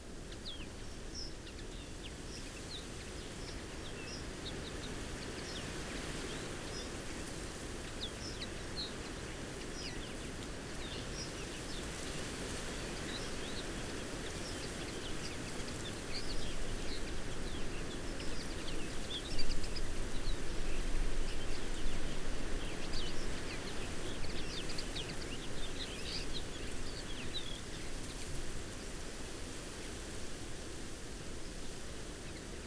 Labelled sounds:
Common Linnet (Linaria cannabina)
- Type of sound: call, flight call
- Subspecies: cannabina
- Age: adult
- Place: Ryedale District, (near Helperthorpe), North Yorkshire, England, United Kingdom
- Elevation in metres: 80
- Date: 2019-10-19 09:16
- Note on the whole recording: Linnet call ... parabolic ... not filtered ... background noise